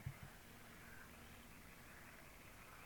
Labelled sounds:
Baillon's Crake (Zapornia pusilla)
- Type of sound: Contact call, call
- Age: adult
- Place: Arrondissement d'Abbeville (near Port-le-Grand), Somme, Hauts-de-France, France
- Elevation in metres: 0
- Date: 2021-05-30 01:26